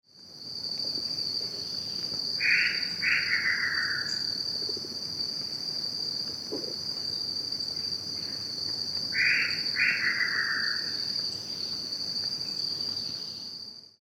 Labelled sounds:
Tataupa Tinamou (Crypturellus tataupa)
- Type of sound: song
- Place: Jujuy: 1 km N PN Calilegua: Bananal, Argentina
- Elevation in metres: 600
- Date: 2000-02-21 08:50